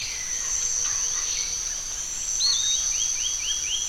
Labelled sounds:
Brown Jacamar (Brachygalba lugubris)
- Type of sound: call
- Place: Carajás, Salobo area, Pará, Brazil
- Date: 2005-01-12 09:00
- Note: ID certainty 100%. (Archiv. tape 352 side B track 17 seq. A)